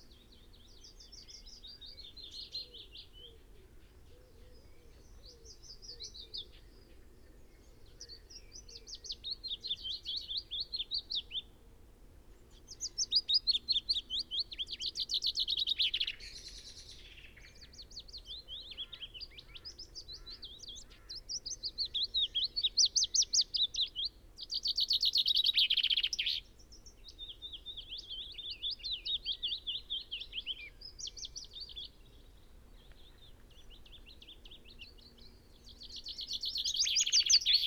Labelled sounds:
Willow Warbler (Phylloscopus trochilus)
- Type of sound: song